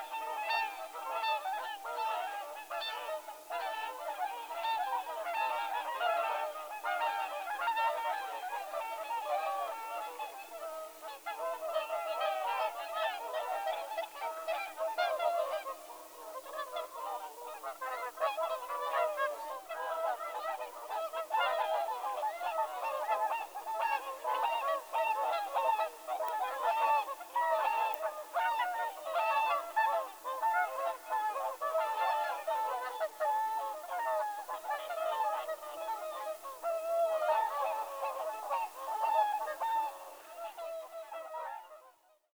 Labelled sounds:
Whooper Swan (Cygnus cygnus)
- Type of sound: song